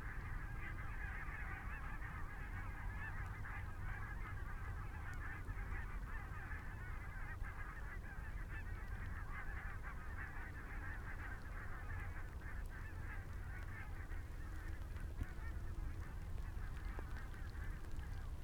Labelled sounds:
Pink-footed Goose (Anser brachyrhynchus)